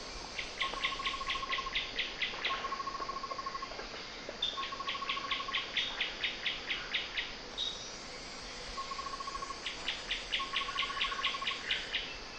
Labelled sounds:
Green-backed Camaroptera (Camaroptera brachyura)
- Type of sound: song
- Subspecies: pileata
- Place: Unguja Ukuu (western part of Jozani NP_rarely visited_includes birds from just outside the forest), Tanzania
- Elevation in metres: 35
- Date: 2021-01-24 06:54